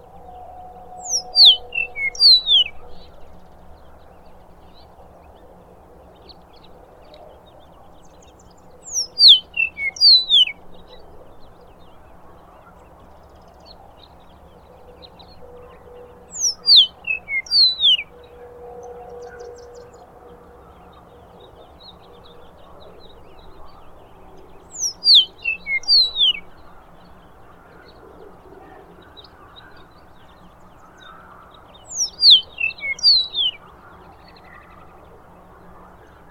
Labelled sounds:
Eastern Meadowlark (Sturnella magna)
- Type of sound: song